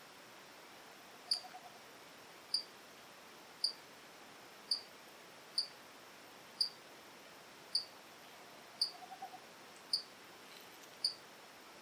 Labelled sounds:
Scissor-tailed Nightjar (Hydropsalis torquata)
- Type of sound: call
- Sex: male
- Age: adult
- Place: Santa Rita do Novo Destino, Goiás, Chácara Jayrson, Brazil
- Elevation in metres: 500
- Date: 2022-05-04 5:36